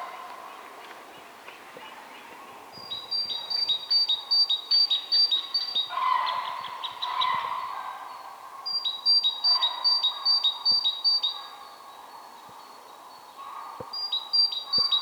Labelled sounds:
Great Tit (Parus major)
- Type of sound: song